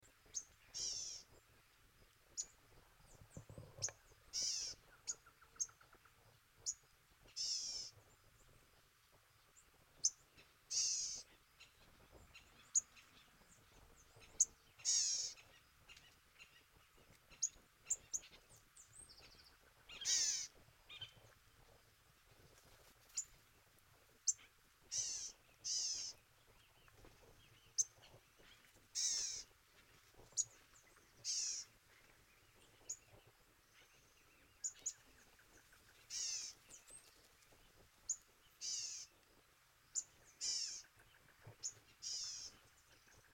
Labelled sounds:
White-lored Gnatcatcher (Polioptila albiloris)
- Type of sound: call
- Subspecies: vanrossemi
- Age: adult
- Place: Canal Principal, Juchitán de Zaragoza, Oaxaca, Mexico
- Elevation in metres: 70
- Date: 2021-12-18 08:00